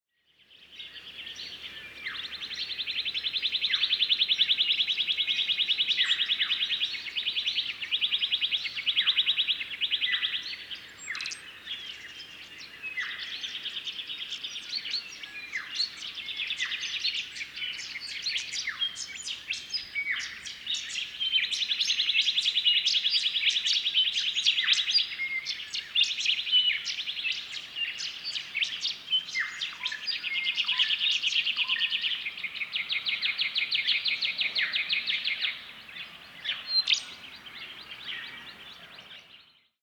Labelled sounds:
White-winged Triller (Lalage tricolor)
- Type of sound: song
- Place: Murrawombie, Bogan Shire Council, New South Wales, Australia
- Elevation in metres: 160
- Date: 2020-09-01 09:00